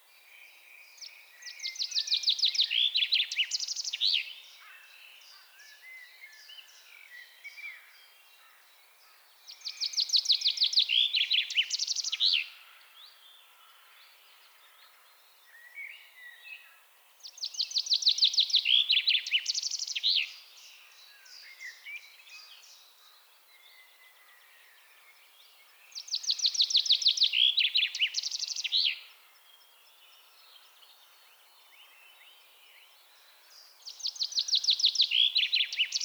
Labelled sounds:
Common Chaffinch (Fringilla coelebs)
- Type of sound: song
- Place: Kerschlacher Forst, Weilheim-Schongau, Oberbayern, Bayern, Germany
- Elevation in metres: 700
- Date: 2019-04-16 07:43